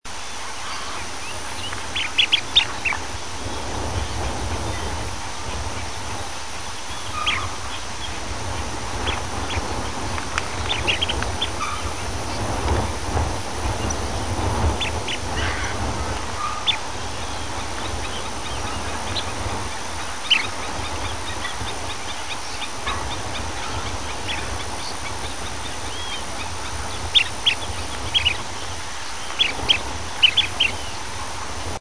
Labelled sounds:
Collared Plover (Charadrius collaris)
- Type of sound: call
- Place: Fortaleza, State of Ceará, Brazil
- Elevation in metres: 5
- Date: 2006-09-12 17:20